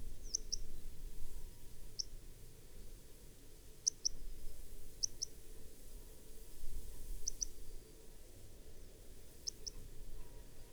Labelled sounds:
Corn Bunting (Emberiza calandra)
- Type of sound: call